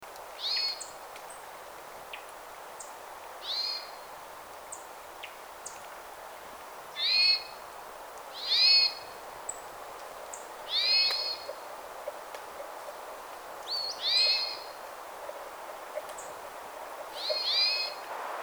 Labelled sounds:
Hermit Thrush (Catharus guttatus)
- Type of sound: call
- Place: Mt Baker-Snoqualmie NF, Washington (not exact location), United States
- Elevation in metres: 1200
- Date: 2015-06-16 12:09